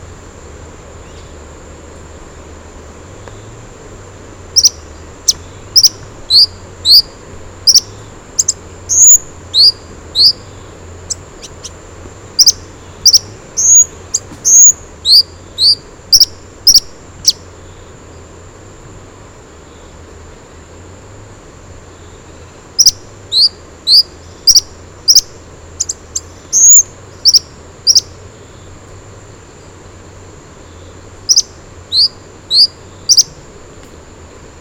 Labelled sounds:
Scaly-breasted Hummingbird (Phaeochroa cuvierii)
- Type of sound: song